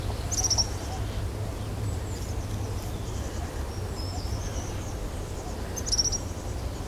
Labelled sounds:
European Serin (Serinus serinus)
- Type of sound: flight call
- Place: Vila Real, Vila Real, Portugal
- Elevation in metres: 500
- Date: 2017-02-23 09:00